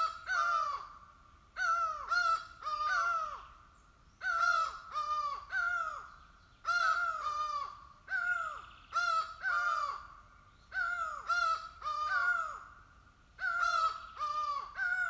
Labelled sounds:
Laughing Falcon (Herpetotheres cachinnans)
- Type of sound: duet